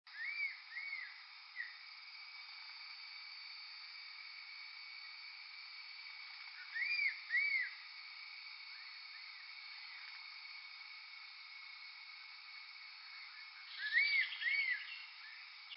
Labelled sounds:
Crested Serpent Eagle (Spilornis cheela)
- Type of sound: call
- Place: Kaengkrachan National Park, Thailand
- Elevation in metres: 150
- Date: 2018-04-14 14:00